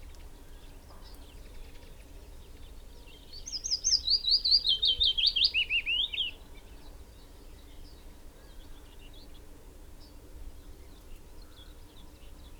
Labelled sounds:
Willow Warbler (Phylloscopus trochilus)
- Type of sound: song